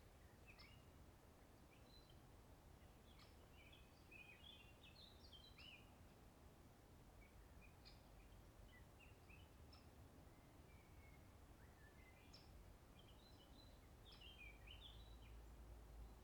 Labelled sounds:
Common Chiffchaff (Phylloscopus collybita)